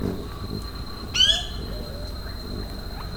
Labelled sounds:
Golden-olive Woodpecker (Colaptes rubiginosus)
- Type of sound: call
- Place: Coroico, La Paz, BO, Bolivia
- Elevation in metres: 1800
- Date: 2005-11-23 08:05
- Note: track T462. Habitat: Garden. Weather: ?. Perch height: 10m. Distance to observer: 15m. Id-ed by: Voice+Sight. Sex of main vocalizer: ?. Number vocalizing: 1